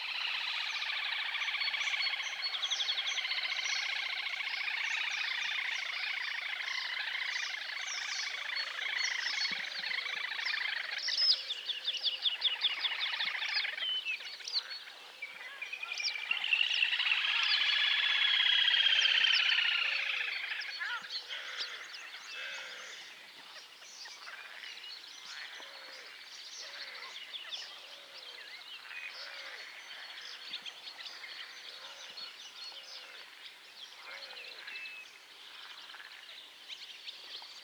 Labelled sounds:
Little Grebe (Tachybaptus ruficollis)